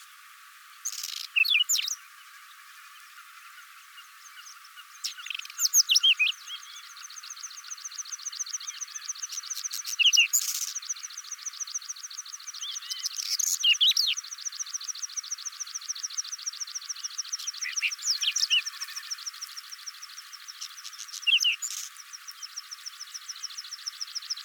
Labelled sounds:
Whinchat (Saxicola rubetra)
- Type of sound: song